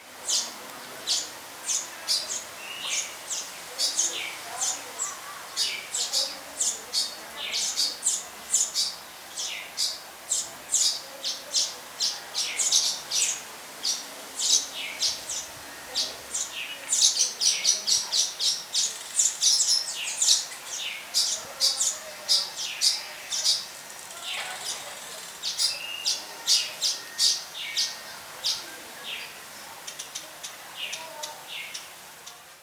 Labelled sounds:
Rüppell's Weaver (Ploceus galbula)
- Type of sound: call
- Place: Hargeisa City, Somaliland, Somalia
- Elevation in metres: 1300
- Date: 2014-03-31 12:30
- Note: 2-3 birds calling near nests; different colony from XC171605